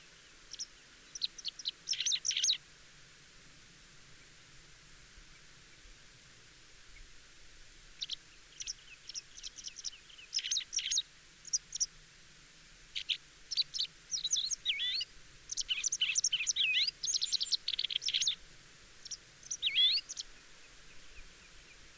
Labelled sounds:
White Wagtail (Motacilla alba)
- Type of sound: song